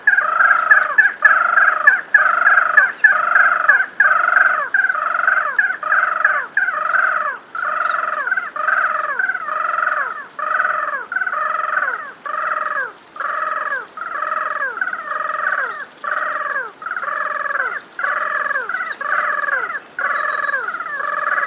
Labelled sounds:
Ash-throated Crake (Mustelirallus albicollis)
- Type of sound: song
- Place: Sacha Lodge, Rio Napo, Orellana, Ecuador
- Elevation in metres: 240
- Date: 2014-05-29 08:30
- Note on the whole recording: A small population was found here in january 2014 as first record for Ecuador!! The are in a small over-grown lake with grass and bushes and scattered small trees within big forest. This cut is with two birds duetting